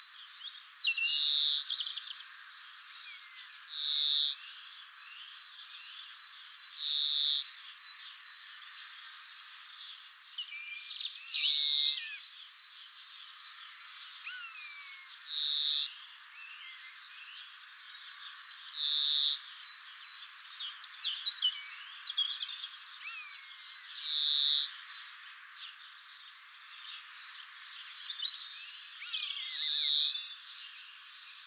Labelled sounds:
European Greenfinch (Chloris chloris)
- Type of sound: call
- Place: Feuguerolles-Bully (Feuguerolles bourg), Calvados, Normandie, France
- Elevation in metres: 60
- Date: 2024-03-30 12:35